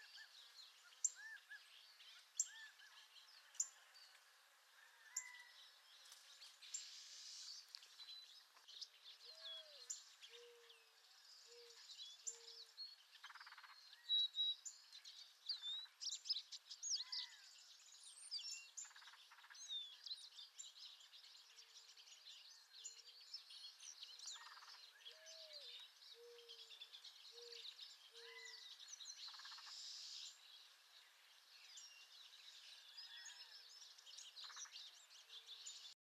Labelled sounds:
Curve-billed Thrasher (Toxostoma curvirostre)